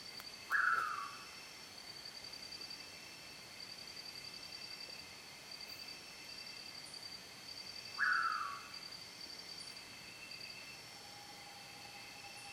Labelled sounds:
Ocellated Poorwill (Nyctiphrynus ocellatus)
- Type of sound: song
- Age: adult
- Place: Parque Estadual Altamiro de Moura Pacheco, Goianápolis, Goiás, Brazil
- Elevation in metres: 800
- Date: 2023-02-05 4:56
- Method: in the hand